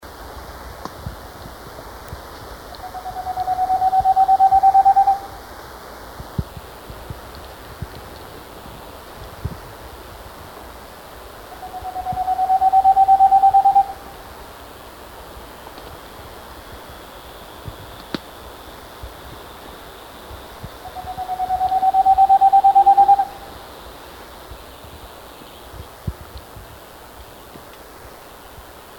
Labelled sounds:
Moustached Antpitta (Grallaria alleni)
- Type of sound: song
- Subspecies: andaquiensis
- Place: Pichincha: above (S) Tandapi, Ecuador
- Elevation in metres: 2150
- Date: 1994-02-15 12:45